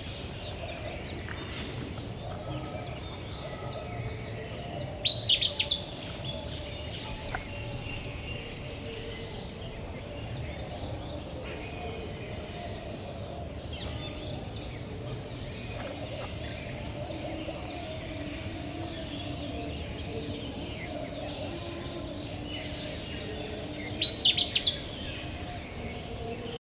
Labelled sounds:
Pale-footed Bush Warbler (Urosphena pallidipes)
- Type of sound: song